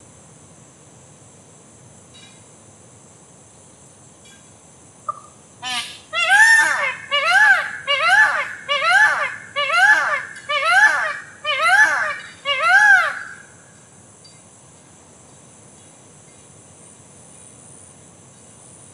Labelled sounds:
Indian Peafowl (Pavo cristatus)
- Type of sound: call
- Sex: male
- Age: adult
- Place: Ettikulam, Kannur, Kerala, India
- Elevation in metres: 0
- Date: 2021-09-29 18:30